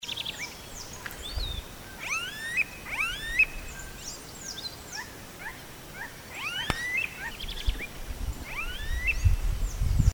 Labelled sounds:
Smooth-billed Ani (Crotophaga ani)
- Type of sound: song
- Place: Puerto Lopez, Meta, Colombia
- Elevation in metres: 170
- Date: 2013-03-04 10:00